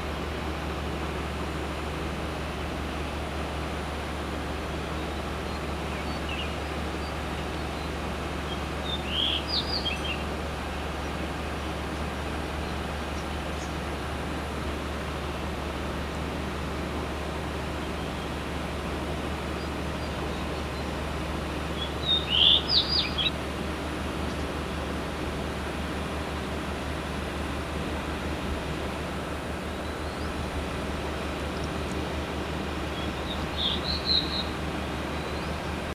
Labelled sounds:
Blue Rock Thrush (Monticola solitarius)
- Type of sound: song